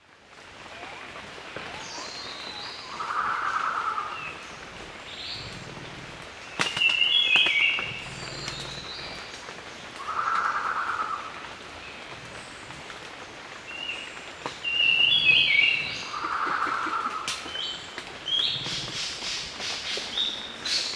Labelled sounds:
Grey Peacock-Pheasant (Polyplectron bicalcaratum)
- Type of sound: call
- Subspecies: bicalcaratum
- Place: Thor Tip Waterfall Trail, Kaeng Krachan NP, Thailand
- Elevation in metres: 550
- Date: 2017-12-13 07:00